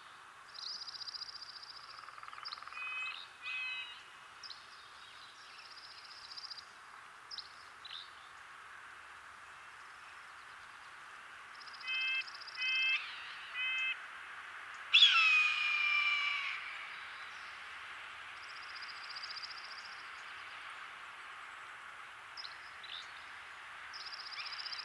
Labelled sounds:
Red-tailed Hawk (Buteo jamaicensis)
- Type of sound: call